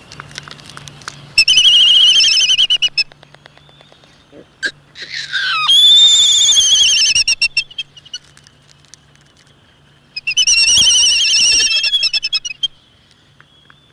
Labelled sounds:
Laysan Albatross (Phoebastria immutabilis)